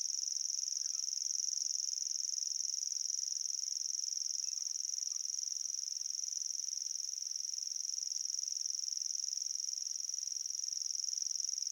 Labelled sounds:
Common Grasshopper Warbler (Locustella naevia)
- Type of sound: song